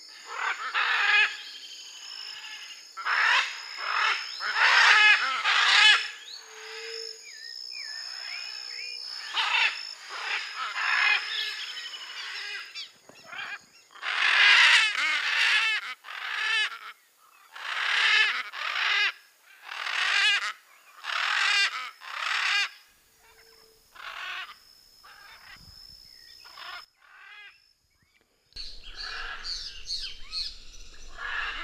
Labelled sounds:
Blue-and-yellow Macaw (Ara ararauna)
- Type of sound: call